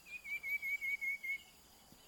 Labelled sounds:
Common Iora (Aegithina tiphia)
- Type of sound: call
- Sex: male
- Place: Bang Pra Non-hunting Area, Chon Buri, Thailand
- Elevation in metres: 30
- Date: 2020-05-04 10:00
- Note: Recorded with my ZOOM H5 Handy Recorder. High Pass Filter applied with Audacity Sitting on a branch and the bird only gave short calls but I managed to record one call